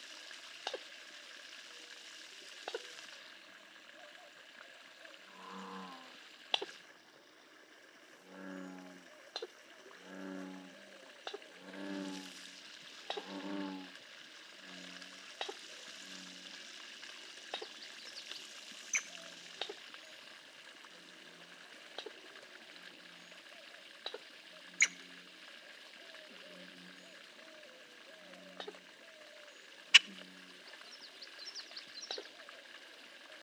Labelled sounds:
American Coot (Fulica americana)
- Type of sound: call